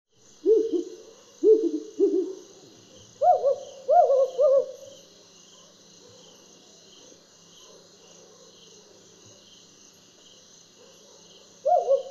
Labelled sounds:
African Wood Owl (Strix woodfordii)
- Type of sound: song
- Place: Shakawe River Lodge area, Botswana
- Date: 2016-11-20 21:00